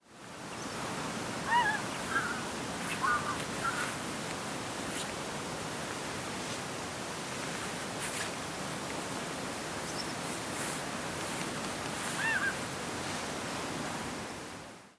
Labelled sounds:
Pink-footed Goose (Anser brachyrhynchus)
- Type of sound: flight call
- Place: Castricum, Castricum, Noord-Holland, Netherlands
- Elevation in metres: 0
- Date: 2020-11-06 10:00